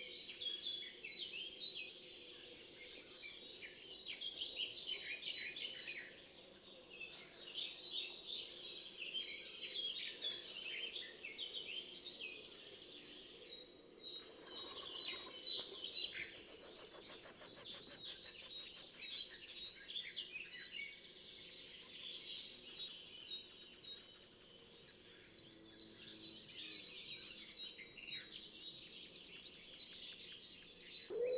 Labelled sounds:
Common Wood Pigeon (Columba palumbus)
- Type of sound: song